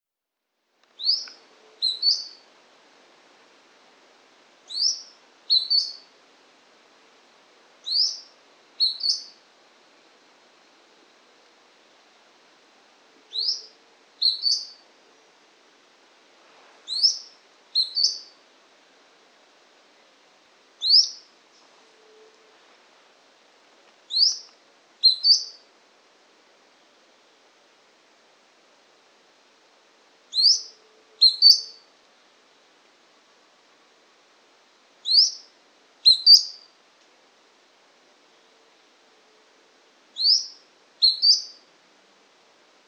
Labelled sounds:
Grey-bellied Spinetail (Synallaxis cinerascens)
- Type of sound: song
- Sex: male
- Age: adult
- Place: Rio do Oeste, State of Santa Catarina, Brazil
- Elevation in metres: 420
- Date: 2022-07-17 08:30